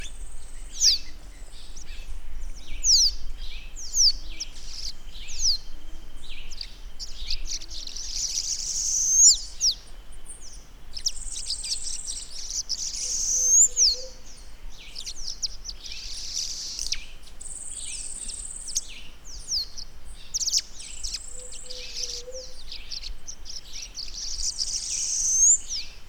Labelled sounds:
Blue-and-white Swallow (Pygochelidon cyanoleuca)
- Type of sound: song
- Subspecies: cyanoleuca
- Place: RNA Arrierito Antioqueño, Anorí, Antioquia, Colombia
- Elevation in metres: 1650
- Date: 2011-01-28 10:35
- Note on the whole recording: two individuals perched on lodge cabin gutters giving song and contact calls